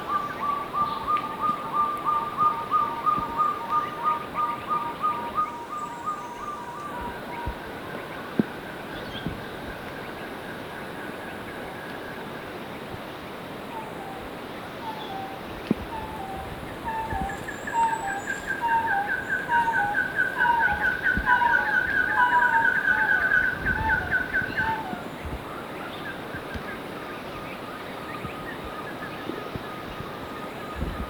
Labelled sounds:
Chestnut-bellied Partridge (Arborophila javanica)